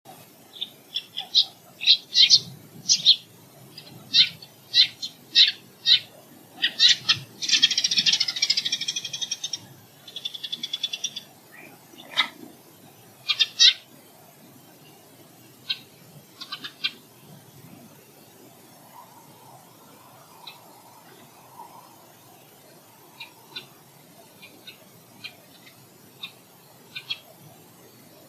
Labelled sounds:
Eurasian Tree Sparrow (Passer montanus)
- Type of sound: alarm call, call
- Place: Augsburg, Siebenbrunn, wagu.wis, Germany
- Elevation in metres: 500
- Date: 2017-04-21 19:00
- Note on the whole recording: at the edge of mixed forest at a large meadow (mainly agriculturally unused) - sound was trapped > habi:wise.bus-letz .....sorry for quality; the bird itself in this ID is good quality